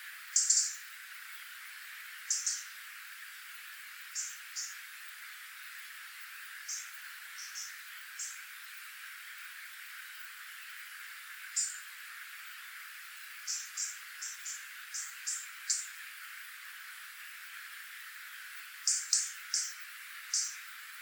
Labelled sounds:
European Robin (Erithacus rubecula)
- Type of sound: call